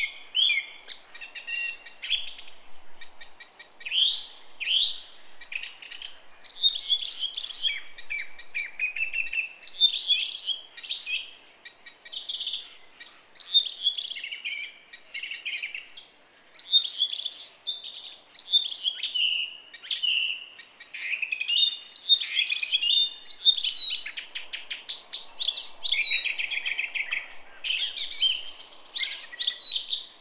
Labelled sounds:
Blyth's Reed Warbler (Acrocephalus dumetorum)